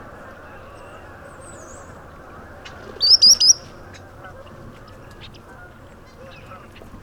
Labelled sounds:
Solitary Sandpiper (Tringa solitaria)
- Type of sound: call
- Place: Horicon Marsh, Dodge Co, Wisconsin, United States
- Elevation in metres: 263
- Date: 2010-09-26